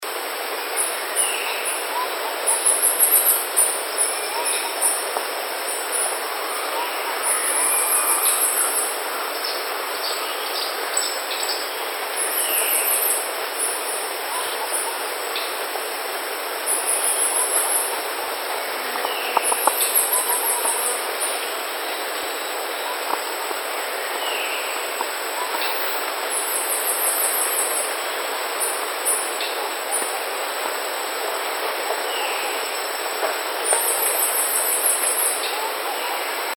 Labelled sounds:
Scarlet-breasted Dacnis (Dacnis berlepschi)
- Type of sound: song
- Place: Rio Canandé Reserve, Esmeraldas, Ecuador
- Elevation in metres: 350
- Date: 2004-10-17 15:15
- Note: Song from male